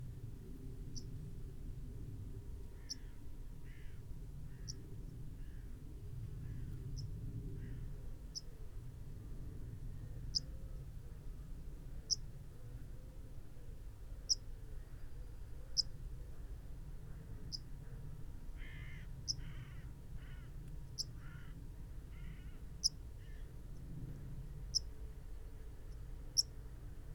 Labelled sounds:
Corn Bunting (Emberiza calandra)
- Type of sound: call
- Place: Ryedale District (near West Lutton), North Yorkshire, England, United Kingdom
- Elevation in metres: 90
- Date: 2018-08-03 06:46